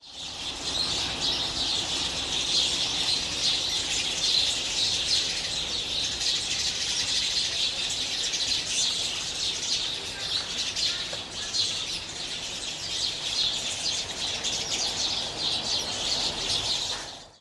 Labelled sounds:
House Sparrow (Passer domesticus)
- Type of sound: call
- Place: Estuário do Âncora, Caminha, Viana do Castelo, Portugal
- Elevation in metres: 0
- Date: 2022-08-15 20:02